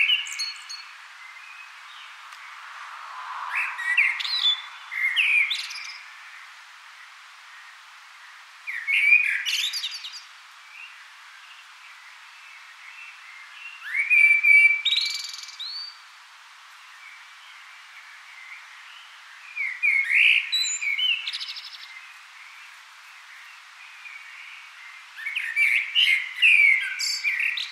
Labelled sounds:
Common Blackbird (Turdus merula)
- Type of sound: song